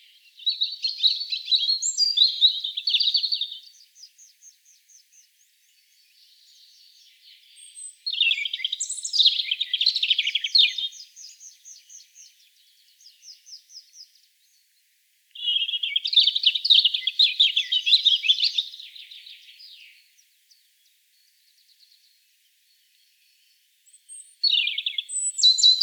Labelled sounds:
European Robin (Erithacus rubecula)
- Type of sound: song